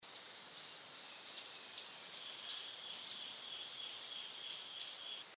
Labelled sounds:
Saw-billed Hermit (Ramphodon naevius)
- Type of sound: flight call
- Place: Rio Pouso Alto, Sertão de Barra do Una, São Sebastião, São Paulo, Brazil
- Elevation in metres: 20
- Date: 2017-03-24 17:16
- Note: DCB 732-8e